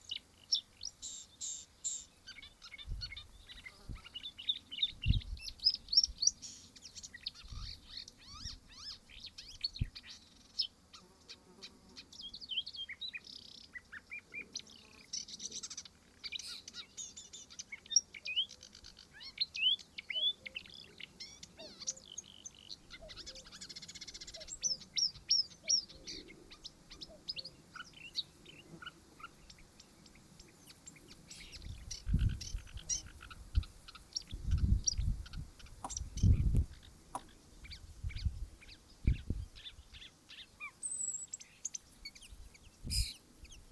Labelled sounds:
Marsh Warbler (Acrocephalus palustris)
- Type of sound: song
- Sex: male
- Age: adult
- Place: Kiskőrös, Channel DVCS, Hungary
- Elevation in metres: 100
- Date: 2023-05-28 09:30